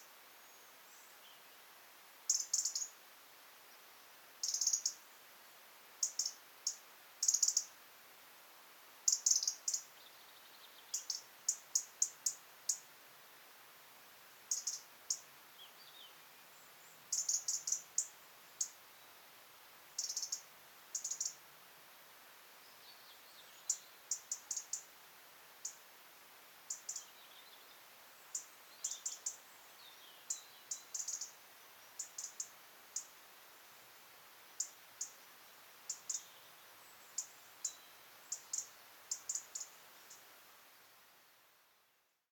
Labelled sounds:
European Robin (Erithacus rubecula)
- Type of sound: call